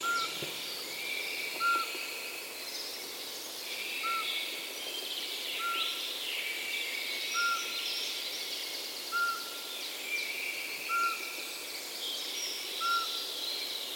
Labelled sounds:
Eurasian Pygmy Owl (Glaucidium passerinum)
- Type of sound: song
- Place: Waimes, Liège, Région wallonne, Belgium
- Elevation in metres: 600
- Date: 2015-04-05 09:00
- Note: New breeding specie for Belgium, The bird was rather far from my recording location. Telinga PRO 5 PIP